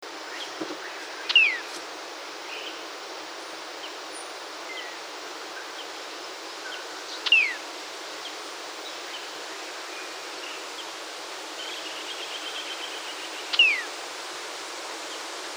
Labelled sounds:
Large Elaenia (Elaenia spectabilis)
- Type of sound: call
- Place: Sucupira - Santa Cruz Cabrália, Bahia, Brazil
- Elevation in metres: 80
- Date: 2015-09-25 07:00
- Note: FCF01522 - Fonoteca Casa da Floresta